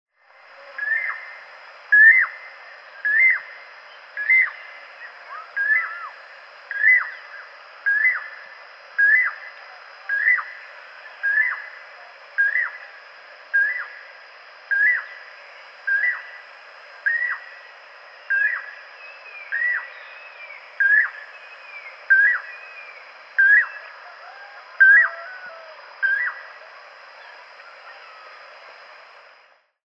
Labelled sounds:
Levaillant's Cuckoo (Clamator levaillantii)
- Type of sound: song
- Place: Chiengi-Kaputa road, Luapula province, Zambia
- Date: 2016-09-20 08:30